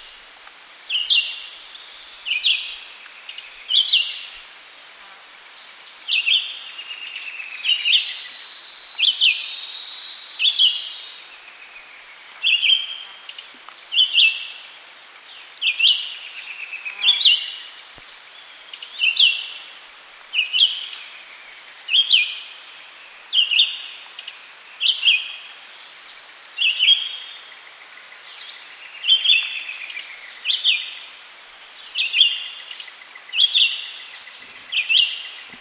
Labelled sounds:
Chivi Vireo (Vireo chivi)
- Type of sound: song